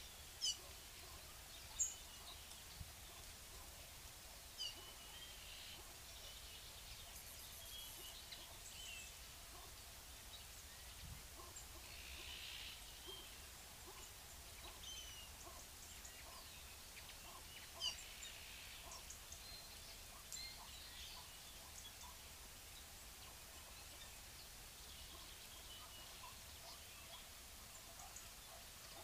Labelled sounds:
Eurasian Blackcap (Sylvia atricapilla)
- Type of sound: call